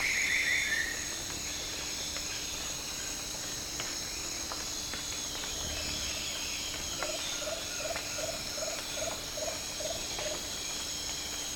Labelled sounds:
Lemon-throated Barbet (Eubucco richardsoni)